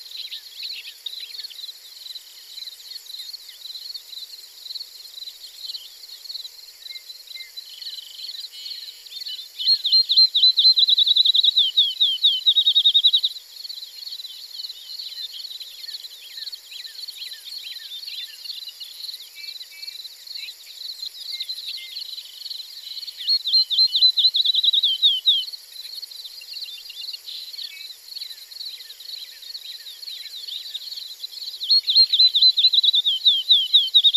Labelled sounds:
Field Sparrow (Spizella pusilla)
- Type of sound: dawn song